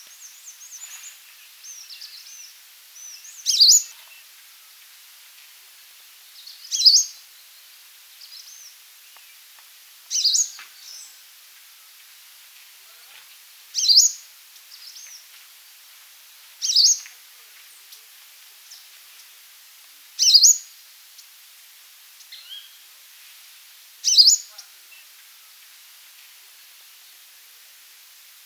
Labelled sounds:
Streaky Seedeater (Crithagra striolata)
- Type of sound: call
- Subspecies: striolata
- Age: adult
- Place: Bale, Oromia, Ethiopia
- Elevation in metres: 3200
- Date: 2019-11-06 07:05
- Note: Natural calls from single individual perched nearby in small tree in forested area